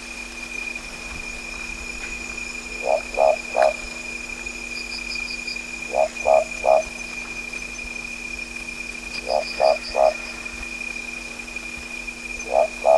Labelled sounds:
Australian Boobook (Ninox boobook)